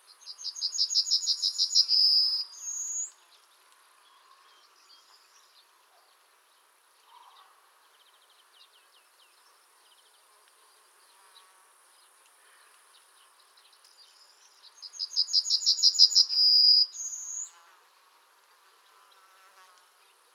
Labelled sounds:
Yellowhammer (Emberiza citrinella)
- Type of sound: song